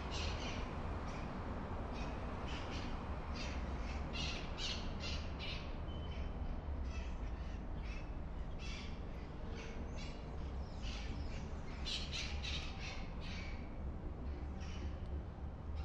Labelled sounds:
Mitred Parakeet (Psittacara mitratus)
- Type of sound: call